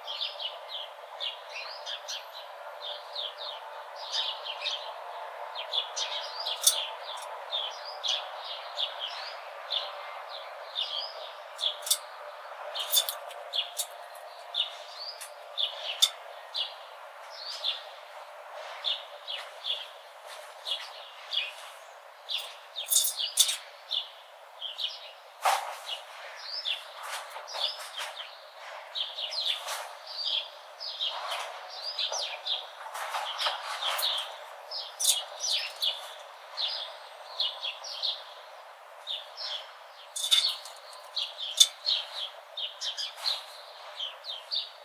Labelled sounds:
House Sparrow (Passer domesticus)